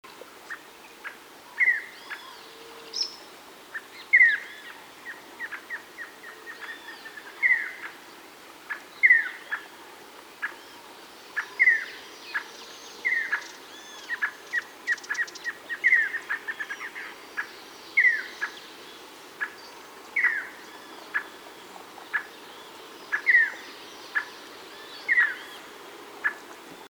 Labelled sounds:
Large Elaenia (Elaenia spectabilis)
- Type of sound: call
- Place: Palmeiras, Chapada Diamantina, Bahia., Brazil
- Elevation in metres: 750
- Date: 2001-11-21 06:56